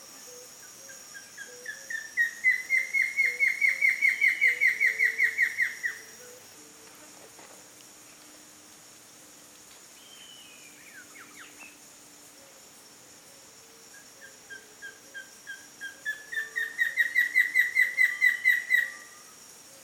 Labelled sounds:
Buff-throated Woodcreeper (Xiphorhynchus guttatus)
- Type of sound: song
- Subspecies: guttatoides
- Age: adult
- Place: Taquaral de Goiás, Taquaral de Goiás, Goiás, Brazil
- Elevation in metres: 750
- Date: 2023-02-27 17:32
- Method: in the hand